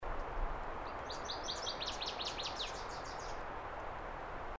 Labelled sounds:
Northern Waterthrush (Parkesia noveboracensis)
- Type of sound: song
- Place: Kantishna Airport, Alaska, United States
- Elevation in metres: 481
- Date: 2012-06-01
- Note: a section of boreal forest with balsam poplar (Populus balsamifera)